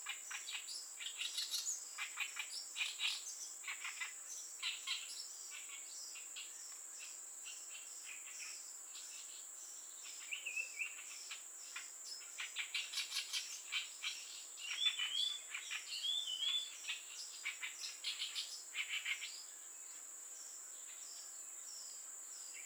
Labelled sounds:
Oriental Reed Warbler (Acrocephalus orientalis)
- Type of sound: song
- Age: adult
- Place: Singapore Kranji Marshes, Singapore
- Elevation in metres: 0
- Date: 2023-04-29 10:30